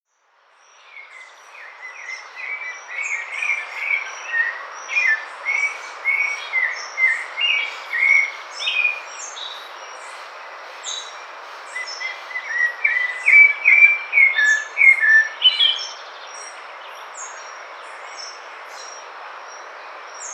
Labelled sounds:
Pale-breasted Thrush (Turdus leucomelas)
- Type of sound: song
- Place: Camino al bosque La Llorona, Vereda Tabloncito, Tamara, Casanare, Colombia
- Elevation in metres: 580
- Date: 2015-03-20 06:10